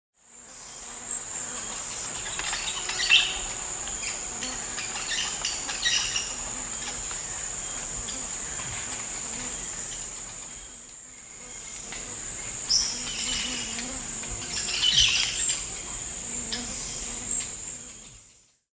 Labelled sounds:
Rose-faced Parrot (Pyrilia pulchra)
- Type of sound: song
- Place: Esmeraldas: Playa de Oro, village and vicinity, Río Santiago, Ecuador
- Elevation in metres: 400
- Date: 1997-06-22